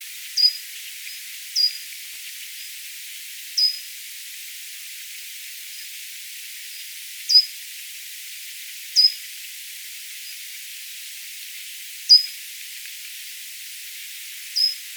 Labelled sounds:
Coal Tit (Periparus ater)
- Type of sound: call
- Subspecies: cypriotes
- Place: Mount Olympos, Limassol, Cyprus
- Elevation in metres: 1800
- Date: 2016-07-28 19:30
- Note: very Short-toed Treecreeper-like calls, one of many varied and peculiar calls of this ssp. (note: there are lots of Short-toed Treecreepers giving a similar call in the same area, but this call is definitely from a Coal Tit)